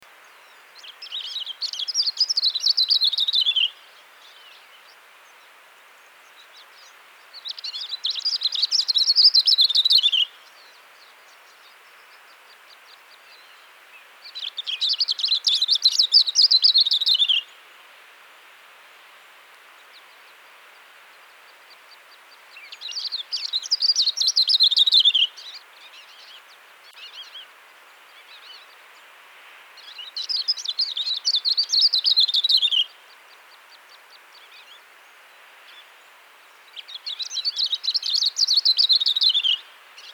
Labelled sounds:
Cape Grassbird (Sphenoeacus afer)
- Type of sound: song
- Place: Porter Rd, S of Roo Els, Overberg District Municipality, Western Cape, South Africa
- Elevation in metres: 10
- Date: 2019-11-20 06:00